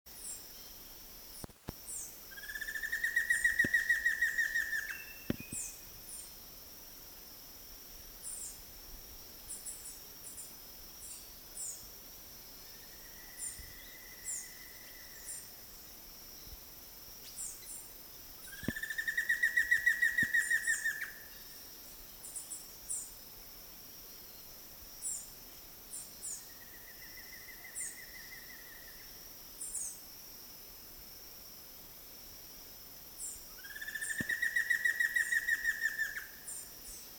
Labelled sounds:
Giant Antshrike (Batara cinerea)
- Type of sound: song
- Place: São Miguel Arcanjo, São Paulo, Brazil
- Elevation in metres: 800
- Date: 2014-03-04 10:30